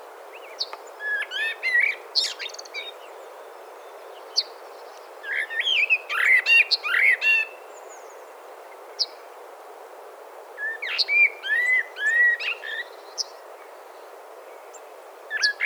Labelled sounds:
Common Blackbird (Turdus merula)
- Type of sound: song